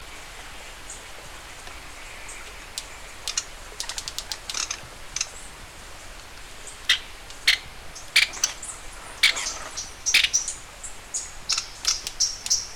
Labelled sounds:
Rufous-crowned Tody-Flycatcher (Poecilotriccus ruficeps)
- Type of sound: call
- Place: Huacamayos ridge, Napo, Ecuador
- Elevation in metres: 2000
- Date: 2006-02-13 10:30
- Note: ID certainty 100%. (Archiv. tape 191 side B track 10 seq. A)